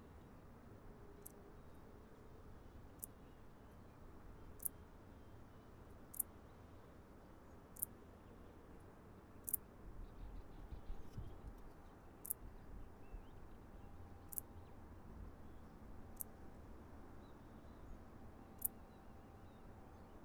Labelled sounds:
Perez's Saddle Bush-cricke (Parasteropleurus perezii)
- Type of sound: calling song
- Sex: male
- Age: adult
- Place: Vallès Occidental (near Cerdanyola del Vallès), Barcelona, Cataluña, Spain
- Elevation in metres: 280
- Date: 1997-09-16 13:45
- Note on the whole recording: Long fragment of a recording of more than 10 minutes, at a distance of 60 cm, on a bush. No equalisation. ID by Josep M Olmo